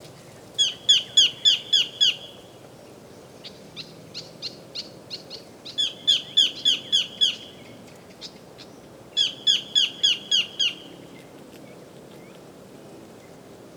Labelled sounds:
Collared Kingfisher (Todiramphus chloris)
- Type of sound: call
- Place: Bali, Kabupaten Buleleng, Bali, Indonesia
- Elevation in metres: 30
- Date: 2013-10-25 07:00